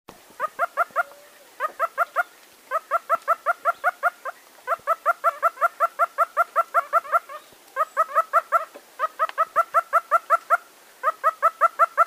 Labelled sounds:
Utcubamba Tapaculo (Scytalopus intermedius)
- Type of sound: song
- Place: Abra Barro Negro, Peru
- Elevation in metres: 3300
- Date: 2010-12-21